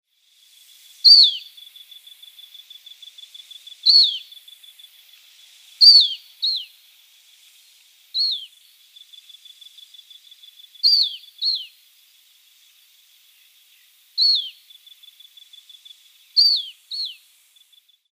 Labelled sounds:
Rufous Casiornis (Casiornis rufus)
- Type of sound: song
- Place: Reserva Biologica Itabo, Alto Parana, Paraguay
- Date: 2000-09-05